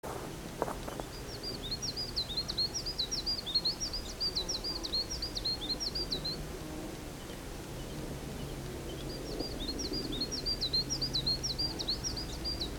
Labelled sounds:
Common Chiffchaff (Phylloscopus collybita)
- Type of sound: song
- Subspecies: tristis
- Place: Khonuu, Momskiy Natsional'nyy Ulus, Respublika Sakha (Yakutiya), Russian Federation
- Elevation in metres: 190
- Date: 2021-06-03 17:00